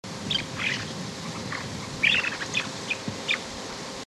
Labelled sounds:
Pectoral Sandpiper (Calidris melanotos)
- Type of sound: flight call, flight calls after being flushed
- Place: Argentina Jujuy: Laguna de Pozuelo, Argentina
- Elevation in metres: 3680
- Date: 1984-01-24